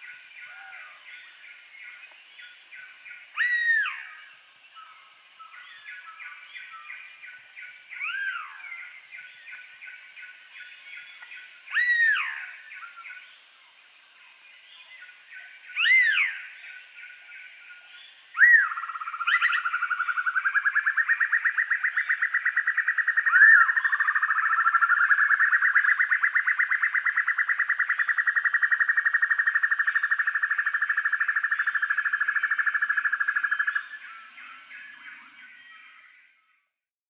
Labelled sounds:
Banded Broadbill (Eurylaimus javanicus)